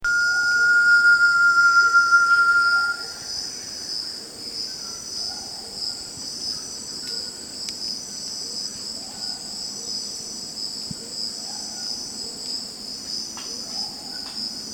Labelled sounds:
Brazilian Tinamou (Crypturellus strigulosus)
- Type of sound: song
- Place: Cristalino Jungle Lodge, MT, Brazil
- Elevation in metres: 260
- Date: 2013-09-06 16:30
- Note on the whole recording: Singing from guadua bamboo forest in response to playback